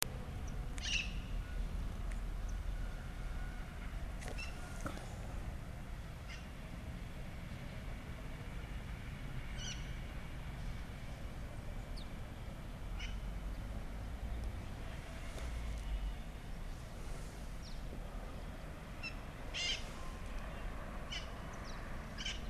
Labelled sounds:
Mitred Parakeet (Psittacara mitratus)
- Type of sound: call
- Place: Urubamba, Cuzco, Peru
- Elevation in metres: 2885